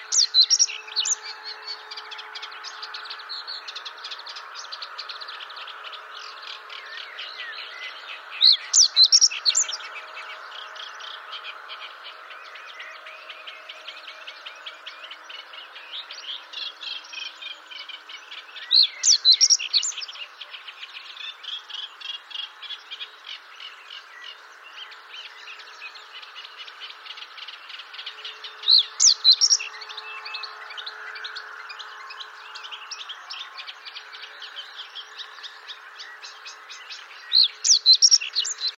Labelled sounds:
Common Reed Bunting (Emberiza schoeniclus)
- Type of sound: song